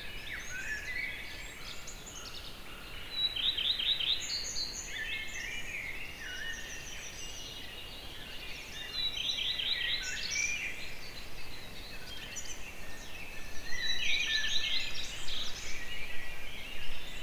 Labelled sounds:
Common Redstart (Phoenicurus phoenicurus)
- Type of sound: song